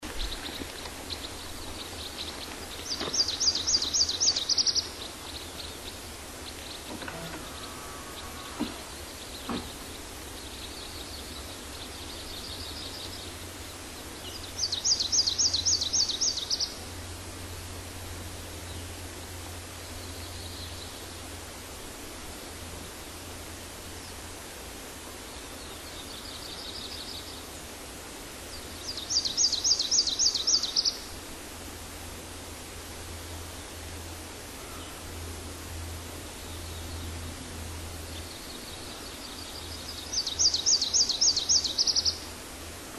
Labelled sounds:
Nashville Warbler (Leiothlypis ruficapilla)
- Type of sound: song
- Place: McKinney Rd, Oliver, British Columbia, Canada
- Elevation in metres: 750
- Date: 2012-05-27 07:45